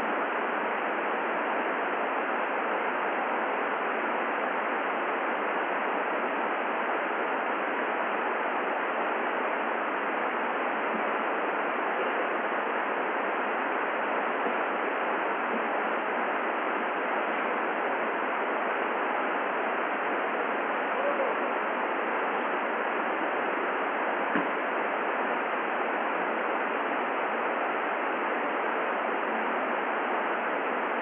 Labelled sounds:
African Wood Owl (Strix woodfordii)
- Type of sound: call